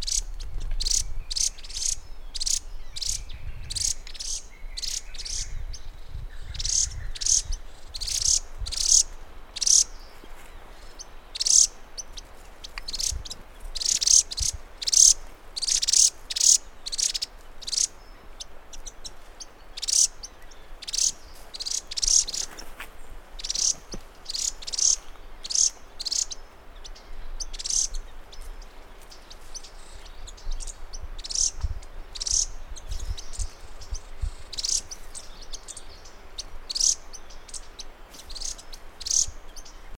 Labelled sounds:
Fulvous Parrotbill (Suthora fulvifrons)
- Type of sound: call